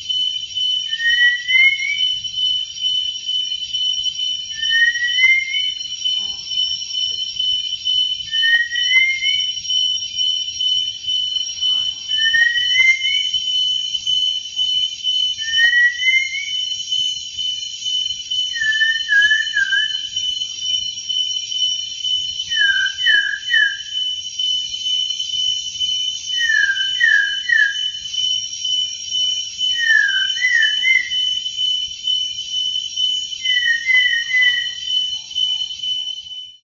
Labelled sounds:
Rufous-tailed Shama (Copsychus pyrropygus)
- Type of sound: song